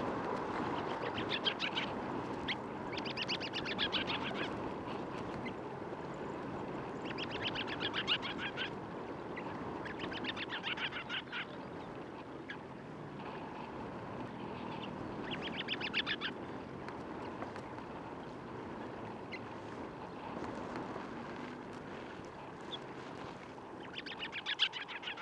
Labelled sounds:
Sanderling (Calidris alba)
- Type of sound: song